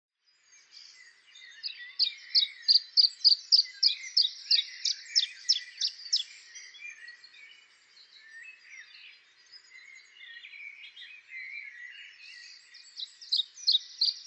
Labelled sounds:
Iberian Chiffchaff (Phylloscopus ibericus)
- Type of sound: song
- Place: Hamme, Oost-Vlaanderen, Belgium
- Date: 2009-04-12 06:15